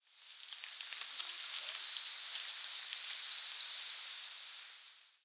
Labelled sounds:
Worm-eating Warbler (Helmitheros vermivorum)
- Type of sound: song
- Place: Missouri (near Eagle Rock), Barry County, Missouri, United States
- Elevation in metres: 320
- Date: 2017-05-06 10:12
- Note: One of 5+ Worm-eating Warblers singing along roadsides in the Mark Train National Forest